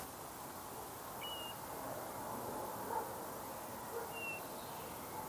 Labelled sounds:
European Golden Plover (Pluvialis apricaria)
- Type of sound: flight call, nocturnal flight call
- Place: Amersfoort, Amersfoort, Utrecht, Netherlands
- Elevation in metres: 30
- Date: 2021-02-21 05:13